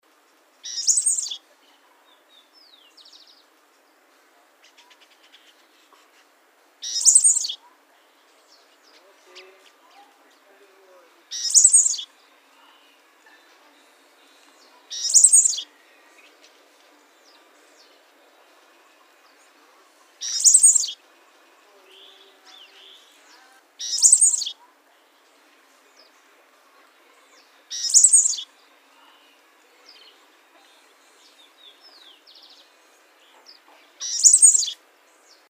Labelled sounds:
Dull-colored Grassquit (Asemospiza obscura)
- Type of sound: song
- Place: Quebrada Mishquiyacu, Moyobamba, San Martin, Peru
- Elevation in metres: 1100
- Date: 2009-12-20 13:30